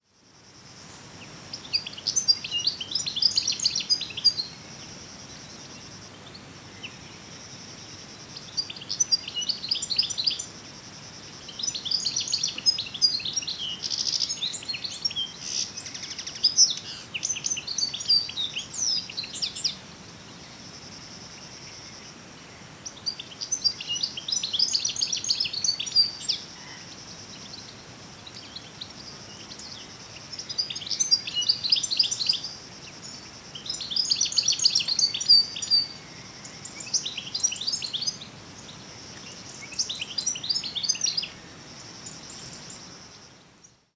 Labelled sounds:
European Goldfinch (Carduelis carduelis)
- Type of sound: alarm call, call
- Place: Santa Maria, Tavira, Faro, Portugal
- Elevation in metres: 10
- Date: 2020-03-11 14:52